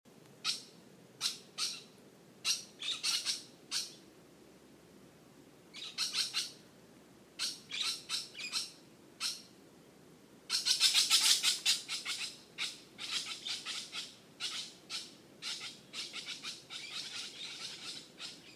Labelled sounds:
Red-winged Parrot (Aprosmictus erythropterus)
- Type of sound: call, flight call
- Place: Broome Bird Observatory, Western Australia, Australia
- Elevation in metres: 0
- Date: 2015-05-04 07:32
- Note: Small flock calling from top of Grey Mangrove forest. Calls increase as they take flight